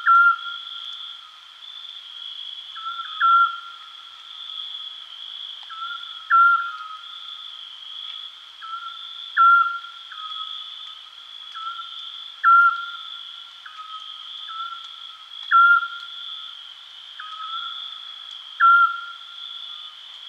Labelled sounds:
Eurasian Scops Owl (Otus scops)
- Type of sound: song